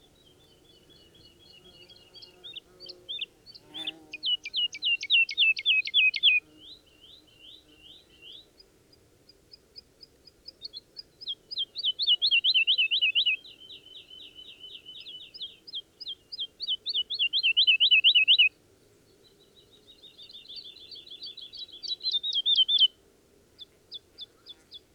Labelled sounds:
Woodlark (Lullula arborea)
- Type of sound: song
- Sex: male
- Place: Cuges-les-Pins, Bouches-du-Rhône, Provence-Alpes-Côte d'Azur, France
- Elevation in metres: 1000
- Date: 2019-05-01 15:00